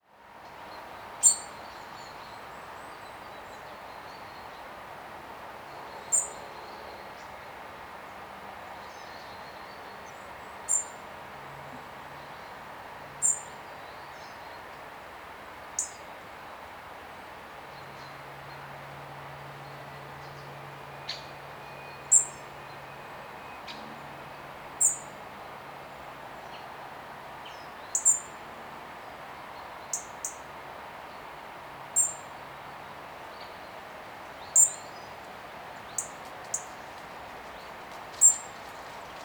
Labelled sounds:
European Robin (Erithacus rubecula)
- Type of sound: call
- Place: Gemeinde Meiningen (near Meiningen), Feldkirch District, Vorarlberg, Austria
- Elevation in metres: 420
- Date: 2021-10-14 09:00